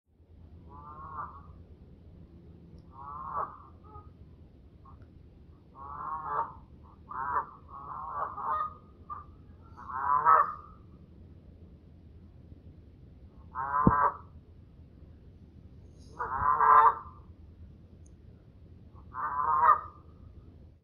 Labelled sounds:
Canada Goose (Branta canadensis)
- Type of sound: call
- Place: Rubano (near Rizzi), Provincia di Padova, Veneto, Italy
- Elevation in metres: 20
- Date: 2019-02-23 10:30